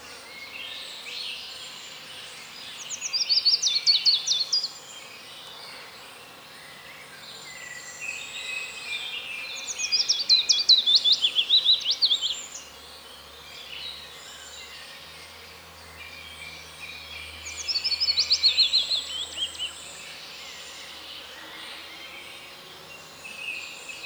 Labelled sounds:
Willow Warbler (Phylloscopus trochilus)
- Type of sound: song